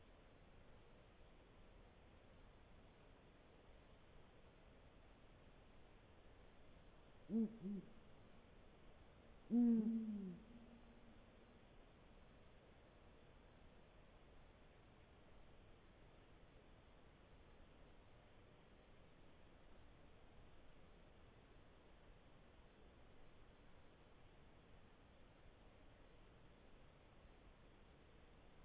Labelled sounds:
Blakiston's Fish Owl (Bubo blakistoni)
- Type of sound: duet
- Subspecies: doerriesi
- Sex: female, male
- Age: adult
- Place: Leonovka, Terneysky District, Primorskiy kray, Russian Federation
- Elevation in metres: 150
- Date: 2009-03-13 21:40